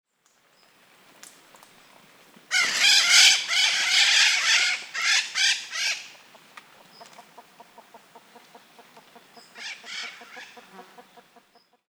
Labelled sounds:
Red-shouldered Macaw (Diopsittaca nobilis)
- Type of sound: canto em voo
- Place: Mata do Pinto - Us. Serra Grande, Sao Jose da Laje-AL, Alagoas, Brazil
- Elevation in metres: 530
- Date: 2017-06-18 09:00